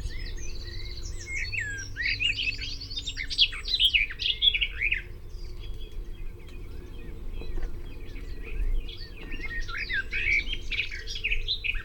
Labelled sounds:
Garden Warbler (Sylvia borin)
- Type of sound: song